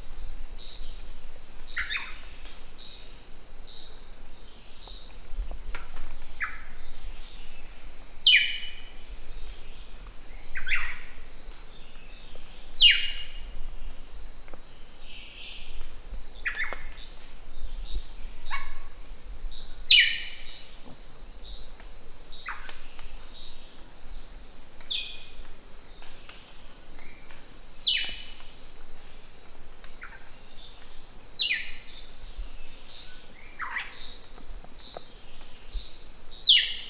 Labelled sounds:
Pearly-eyed Thrasher (Margarops fuscatus)
- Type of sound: song